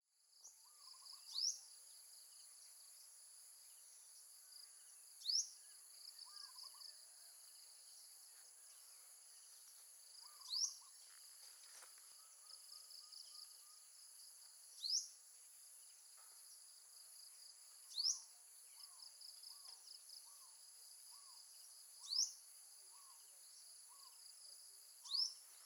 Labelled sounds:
Olive-backed Sunbird (Cinnyris jugularis)
- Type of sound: subsong
- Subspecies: flammaxillaris
- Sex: male
- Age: adult
- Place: Xuân Tân (near Long Khanh), Long Khánh, Dong Nai, Vietnam
- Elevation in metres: 220
- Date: 2022-09-22 16:30